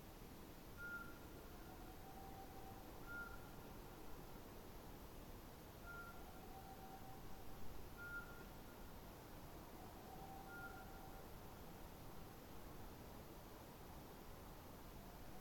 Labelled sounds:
Eurasian Pygmy Owl (Glaucidium passerinum)
- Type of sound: song